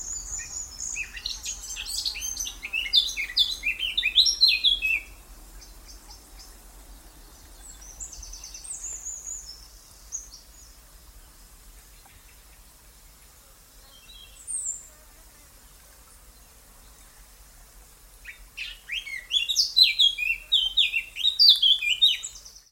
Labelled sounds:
Eurasian Blackcap (Sylvia atricapilla)
- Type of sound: song
- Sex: male
- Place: Corno de Bico, Paredes de Coura, Viana do Castelo, Portugal
- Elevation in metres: 850
- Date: 2022-06-12 10:47